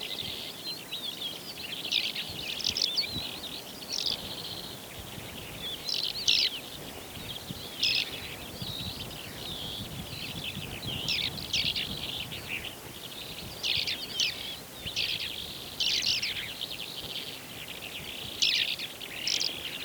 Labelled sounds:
Mediterranean Short-toed Lark (Alaudala rufescens)